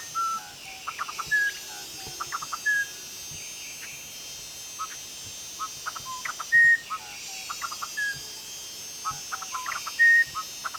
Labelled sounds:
Song Wren (Cyphorhinus phaeocephalus)
- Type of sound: song